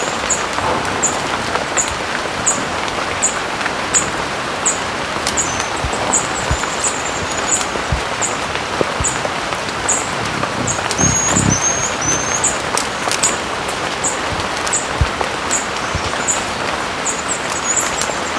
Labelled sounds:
White-tailed Tyrannulet (Mecocerculus poecilocercus)
- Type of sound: song